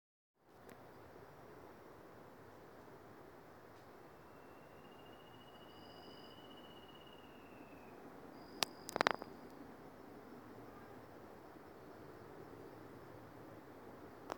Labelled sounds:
Spot-backed Antshrike (Hypoedaleus guttatus)
- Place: Cataratas Argentinas, Sendero Macuco, Parque Nacional Iguazú, Misiones, Argentina
- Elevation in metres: 190
- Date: 2019-07-16 16:30